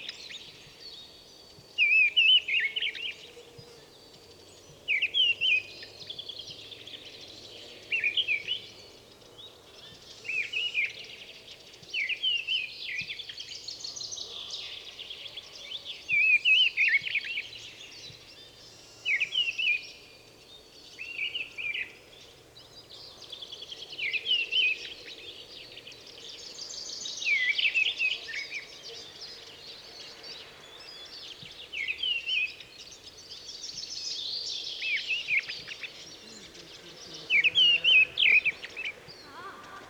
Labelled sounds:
Mistle Thrush (Turdus viscivorus)
- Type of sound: song